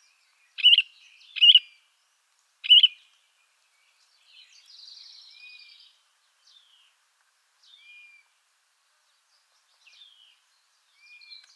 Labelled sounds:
Dusky-capped Flycatcher (Myiarchus tuberculifer)
- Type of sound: call